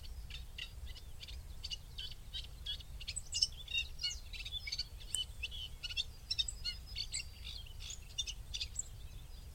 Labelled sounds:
Eurasian Reed Warbler (Acrocephalus scirpaceus)
- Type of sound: subsong
- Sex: male
- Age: adult
- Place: Telpost Brobbelbies Zuid (Voorjaar) (near Uden), Landerd, Noord-Brabant, Netherlands
- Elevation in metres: 20
- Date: 2021-05-14 07:58
- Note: Opname enigszins versterkt en ruisonderdrukking toegepast